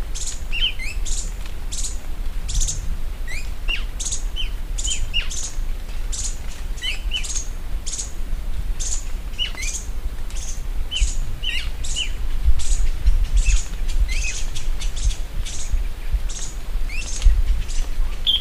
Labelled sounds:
Pallid Spinetail (Cranioleuca pallida)
- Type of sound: song